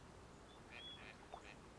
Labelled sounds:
Gadwall (Mareca strepera)
- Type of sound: call
- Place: Gmina Milicz (near Ruda Sułowska), Milicz County, Lower Silesian Voivodeship, Poland
- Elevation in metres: 90
- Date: 2020-08-14 16:40
- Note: Large fish-pond complex, Recorder Zoom H1N, no edit